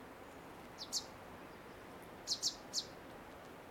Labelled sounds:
Sudan Golden Sparrow (Passer luteus)
- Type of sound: call
- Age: adult
- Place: Arrondissement de Quimper (near Île de Sein), Finistere, Brittany, France
- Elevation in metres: 0
- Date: 2023-09-11 09:30